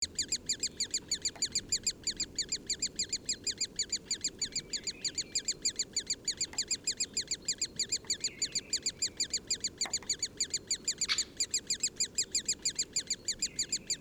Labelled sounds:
Great Spotted Woodpecker (Dendrocopos major)
- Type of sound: begging call
- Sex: male
- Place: La Vanoise National Park (near Sollières-Sardières), Savoie, Rhone-Alpes, France
- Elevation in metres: 1600
- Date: 2013-06-24 09:00